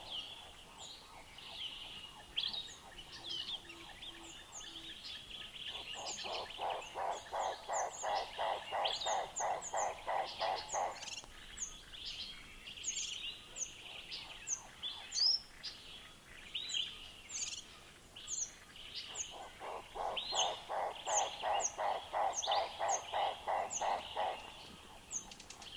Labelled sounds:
Knysna Turaco (Tauraco corythaix)
- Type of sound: call